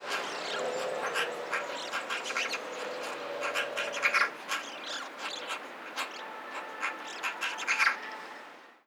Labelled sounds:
Eurasian Magpie (Pica pica)
- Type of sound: song
- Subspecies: pica
- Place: Marseille, Bouches-du-Rhone, Provence-Alpes-Côte d'Azur, France
- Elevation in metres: 130
- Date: 2015-03-29 11:00
- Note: A bird "singing" while watching cats eating at a cat feeding point. Sennheiser ME66 +FEL 3.5 MX + Sony M10; high-pass filter (750Hz, 6dB)